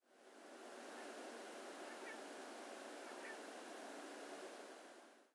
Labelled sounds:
Common Quail (Coturnix coturnix)
- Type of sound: flight call, nocturnal flight call
- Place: Tychy Hetmańska (near Tychy), Tychy, śląskie, Poland
- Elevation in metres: 260
- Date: 2020-07-06 02:33